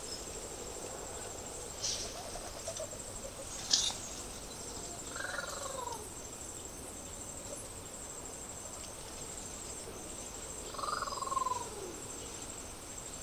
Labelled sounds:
Mourning Collared Dove (Streptopelia decipiens)